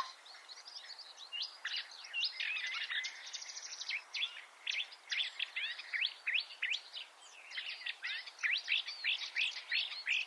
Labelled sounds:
Marsh Warbler (Acrocephalus palustris)
- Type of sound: song